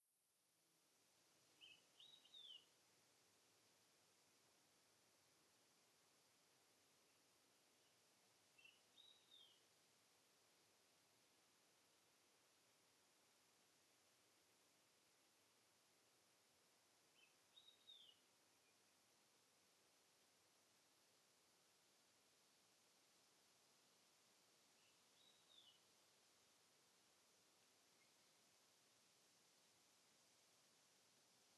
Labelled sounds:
Olive-sided Flycatcher (Contopus cooperi)
- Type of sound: song
- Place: Yukon, Unorganized (near Pelly Crossing), Yukon, Yukon Territory, Canada
- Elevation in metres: 650
- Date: 2018-06-14 7:15